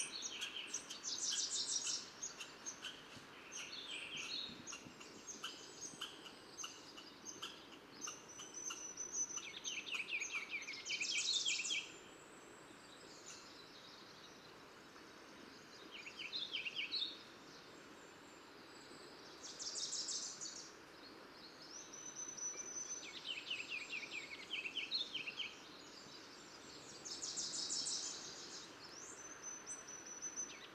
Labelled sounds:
Wilson's Warbler (Cardellina pusilla)
- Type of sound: song
- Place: John Prince Research Forest, Canada
- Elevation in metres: 750
- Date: 2022-05-13 07:00